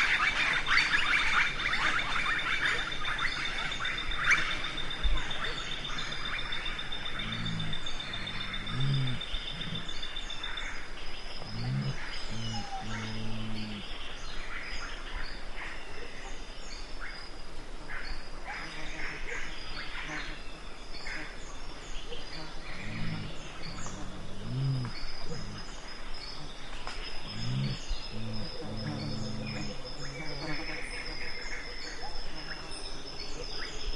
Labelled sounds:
Razor-billed Curassow (Mitu tuberosum)
- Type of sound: song